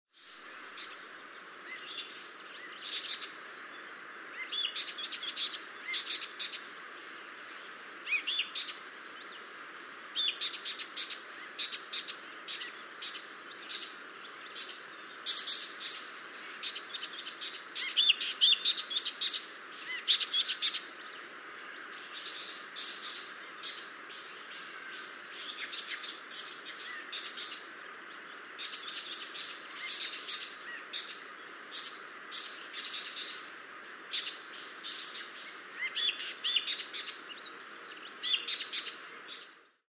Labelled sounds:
Common Square-tailed Drongo (Dicrurus ludwigii)
- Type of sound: call
- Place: Oribi gorge, Kwazulu-Natal, South Africa
- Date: 2014-10-31 10:00